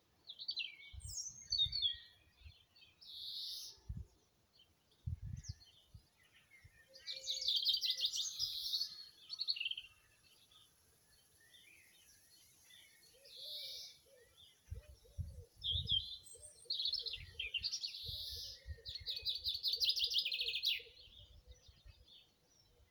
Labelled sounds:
Common Chaffinch (Fringilla coelebs)
- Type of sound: song